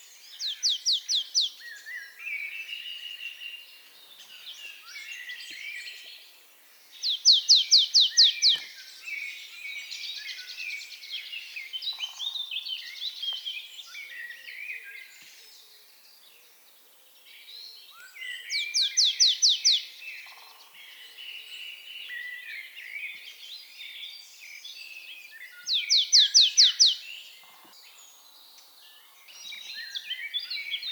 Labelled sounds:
Marsh Tit (Poecile palustris)
- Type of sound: song
- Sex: male
- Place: Kiesgrube Thaining Ostseite, Landsberg am Lech (near Thaining), Oberbayern, Bayern, Germany
- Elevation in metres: 700
- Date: 2022-04-16 07:02
- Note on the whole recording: two strophe types